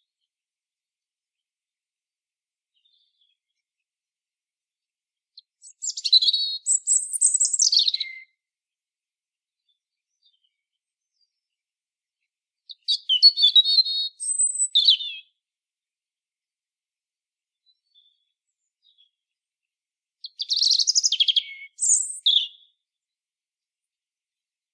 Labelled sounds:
European Robin (Erithacus rubecula)
- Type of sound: song